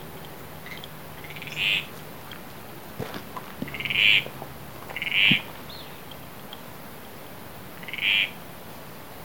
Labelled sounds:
Chestnut-crested Cotinga (Ampelion rufaxilla)
- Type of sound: song
- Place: Riosucio - Jardin, Caldas, CO (5.4664, -75.7737), Colombia
- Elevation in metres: 2500
- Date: 2019-12-22 16:40